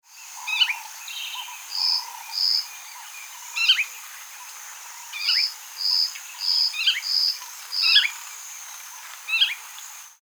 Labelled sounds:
Black-eared Seedeater (Crithagra mennelli)
- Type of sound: call
- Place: Kasanka National Park, Zambia
- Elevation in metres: 1200
- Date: 2020-04-06
- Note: perched individual